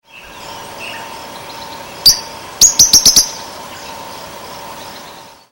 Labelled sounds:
Yellow-lored Tody-Flycatcher (Todirostrum poliocephalum)
- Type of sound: song
- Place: Hotel Donati, Itatiaia NP, Rio de Janeiro state, Brazil
- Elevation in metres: 950